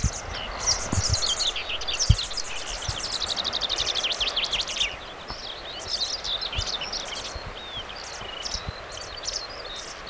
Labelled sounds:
White Wagtail (Motacilla alba)
- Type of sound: begging call
- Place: Gedser Odde, Gedser Point, most southern point of Scandinavia, Denmark
- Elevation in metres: 10
- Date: 2013-06-08 05:02
- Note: A pair of white wagtail have raised 3 or 4 young which is just able to fly around - here at 0.65 to ca 5.0 a young is being feed